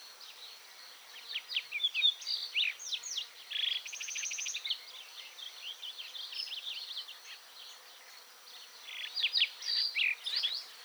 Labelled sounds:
Lark Sparrow (Chondestes grammacus)
- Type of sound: song